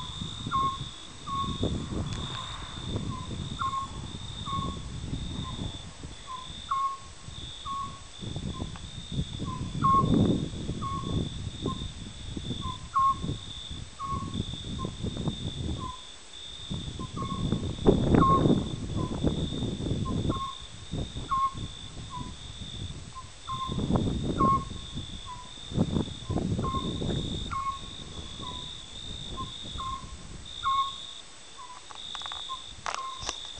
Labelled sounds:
Cyprus Scops Owl (Otus cyprius)
- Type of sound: song